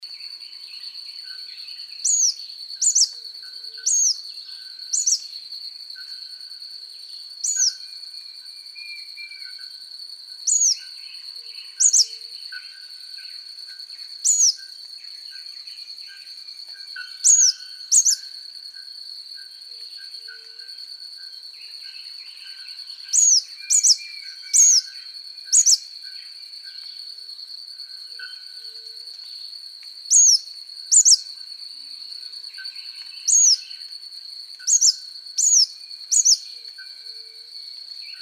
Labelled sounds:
Scale-throated Hermit (Phaethornis eurynome)
- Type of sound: song
- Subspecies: eurynome
- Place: Estrada da Graciosa, Paraná state, Brazil
- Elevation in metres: 875
- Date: 2002-12-02 07:23
- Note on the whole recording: Montane forest. Perched at eye level, beating its tail up and down as it sang and preening between songs